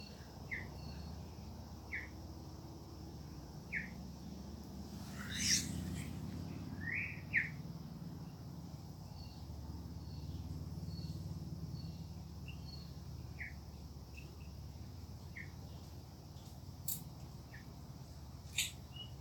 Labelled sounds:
White-gaped Honeyeater (Stomiopera unicolor)
- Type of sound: call
- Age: adult
- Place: The Gardens, City of Darwin, Northern Territory, Australia
- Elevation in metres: 10
- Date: 2022-02-13 11:42
- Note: single chirps